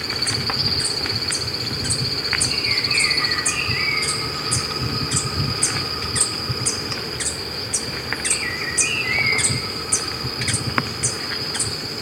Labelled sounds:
White-tipped Sicklebill (Eutoxeres aquila)
- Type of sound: song